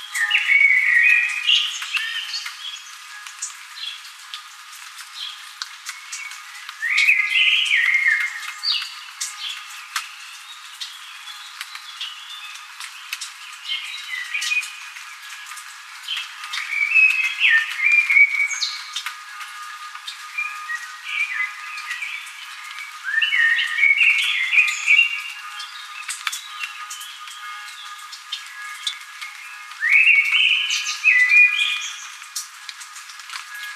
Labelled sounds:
Common Blackbird (Turdus merula)
- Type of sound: song